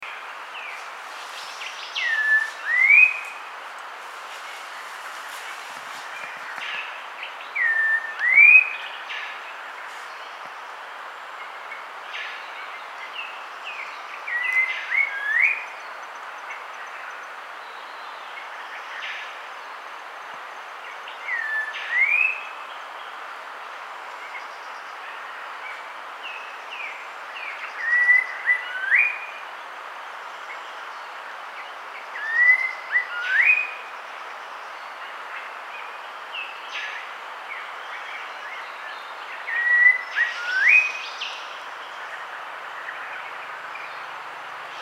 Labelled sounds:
Tanzanian Illadopsis (Illadopsis distans)
- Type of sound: song
- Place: Amani Forest Reserve, Road to Amani from Muheza, Tanga Region, Tanzania
- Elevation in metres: 420
- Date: 2017-10-18 07:27